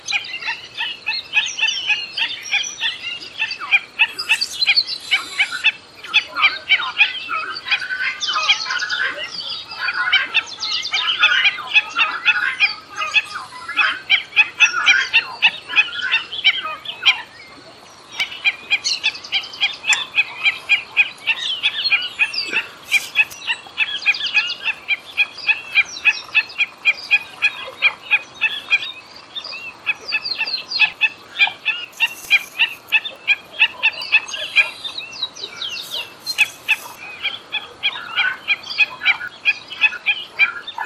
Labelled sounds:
Black-necked Stilt (Himantopus mexicanus)
- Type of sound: alarm call
- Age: adult
- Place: Piscicultura - Goiânia, Goiânia, Goiás, Brazil
- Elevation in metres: 700
- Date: 2021-09-14 7:02